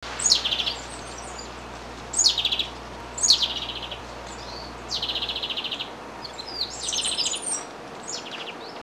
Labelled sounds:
Mountain Wren (Troglodytes solstitialis)
- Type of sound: call
- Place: Huiquilla (ACP) - Amazonas, Peru
- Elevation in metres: 2500
- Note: Female calling as male sings